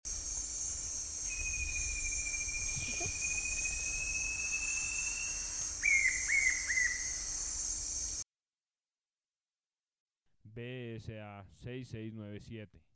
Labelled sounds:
Rufous-capped Antthrush (Formicarius colma)